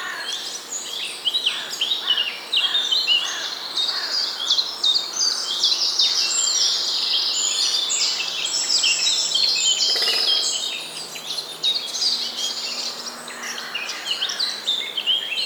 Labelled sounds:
Great Spotted Woodpecker (Dendrocopos major)
- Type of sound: drumming